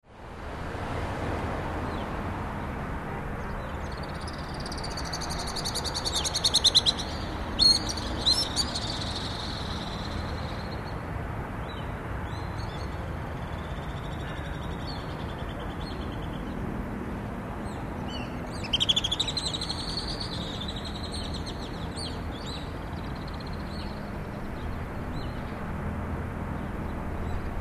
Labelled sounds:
Alpine Swift (Tachymarptis melba)
- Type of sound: call
- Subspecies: melba
- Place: Galata, Istanbul, Turkey
- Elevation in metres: 80
- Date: 2007-04-25